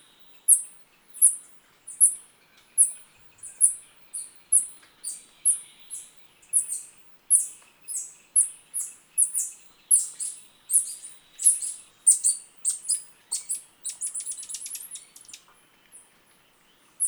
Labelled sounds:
Dusky Bush Tanager (Chlorospingus semifuscus)
- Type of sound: song